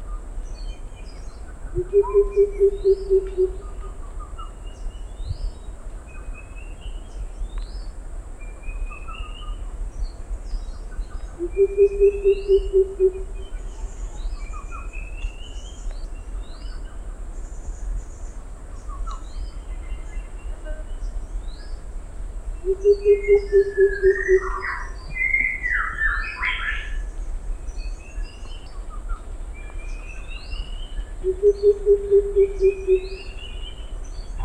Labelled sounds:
Greater Coucal (Centropus sinensis)
- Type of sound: song